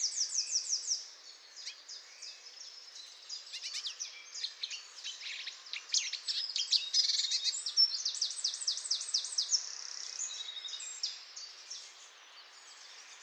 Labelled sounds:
Marsh Warbler (Acrocephalus palustris)